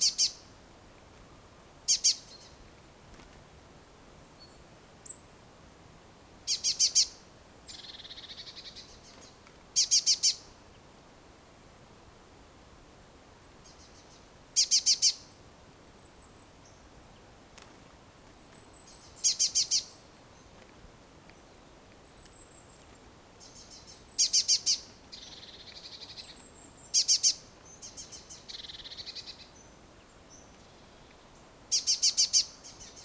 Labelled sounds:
Eurasian Blue Tit (Cyanistes caeruleus)